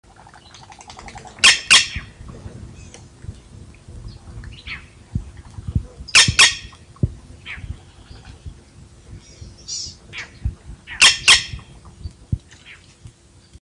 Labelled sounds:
White-tailed Jay (Cyanocorax mystacalis)
- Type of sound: call
- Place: Bosque de Pómac, north of Chiclayo, Lambayeque, Peru
- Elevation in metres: 70
- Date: 2007-04-12 8:00